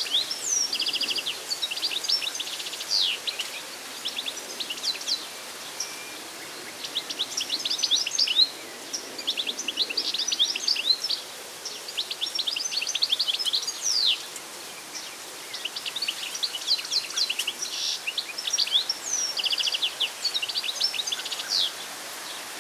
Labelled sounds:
European Goldfinch (Carduelis carduelis)
- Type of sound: song